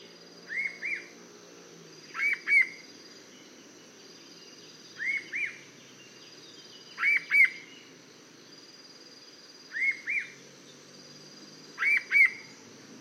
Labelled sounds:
Ornate Pitta (Pitta concinna)
- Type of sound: song
- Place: Cibal, Kabupaten Manggarai, Nusa Tenggara Timur, Indonesia
- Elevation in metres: 950
- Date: 2017-06-29 08:30